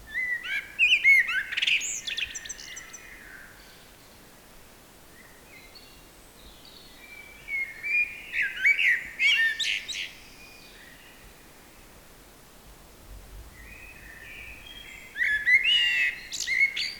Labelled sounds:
Common Blackbird (Turdus merula)
- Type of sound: song